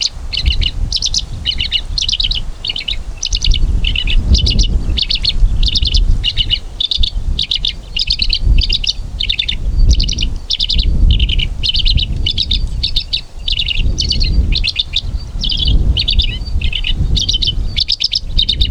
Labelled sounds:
Melodious Lark (Mirafra cheniana)